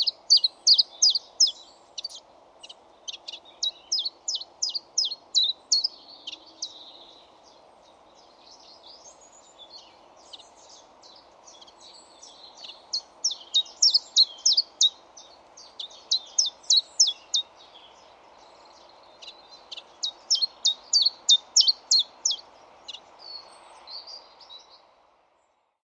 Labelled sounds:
Common Chiffchaff (Phylloscopus collybita)
- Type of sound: song